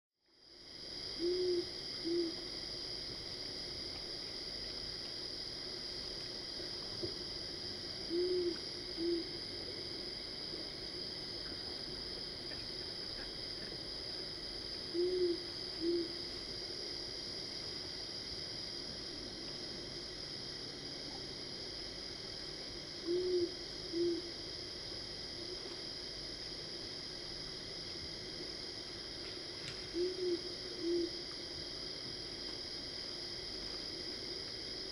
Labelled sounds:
Rufous Owl (Ninox rufa)
- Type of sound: song
- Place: Marrakai, Northern Territory, Australia
- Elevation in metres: 10
- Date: 2012-09-12 07:00